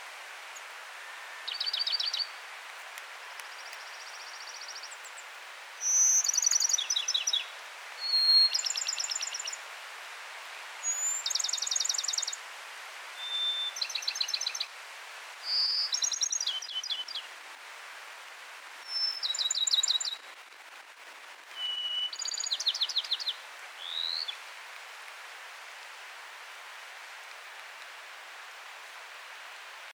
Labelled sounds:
Bachman's Sparrow (Peucaea aestivalis)